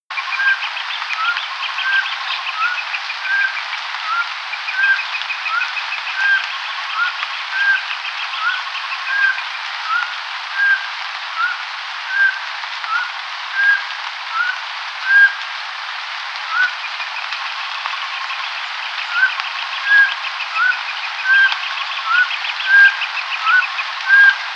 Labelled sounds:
Red-capped Robin-Chat (Cossypha natalensis)
- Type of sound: song
- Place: Jozani Forest NP, Kusini, Unguja South Region, Tanzania
- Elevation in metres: 20
- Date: 2021-01-10 13:04